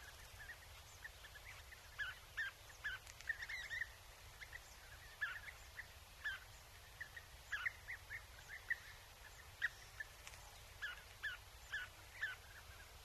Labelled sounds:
European Bee-eater (Merops apiaster)